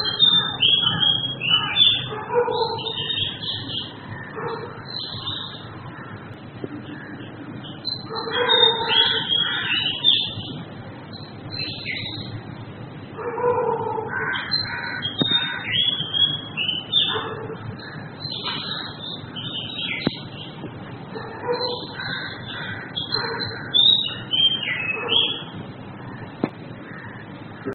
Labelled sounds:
White-spotted Fantail (Rhipidura albogularis)
- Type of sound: song